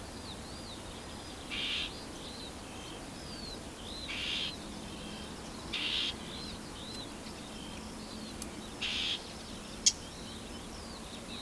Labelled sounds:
Common Whitethroat (Curruca communis)
- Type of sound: alarm call